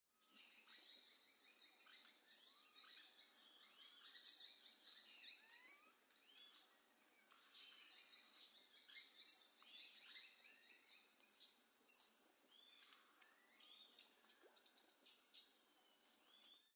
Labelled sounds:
Masked Crimson Tanager (Ramphocelus nigrogularis)
- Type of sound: call
- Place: ARCC, Madre de Dios, Peru
- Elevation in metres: 240
- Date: 2013-03-01 08:35